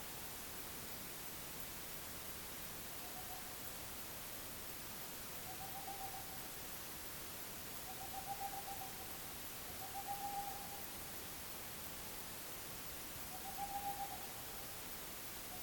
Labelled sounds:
Boreal Owl (Aegolius funereus)